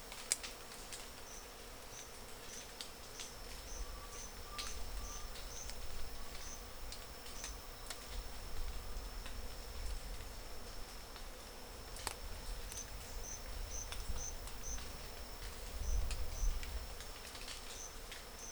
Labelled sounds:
Undulated Tinamou (Crypturellus undulatus)
- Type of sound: song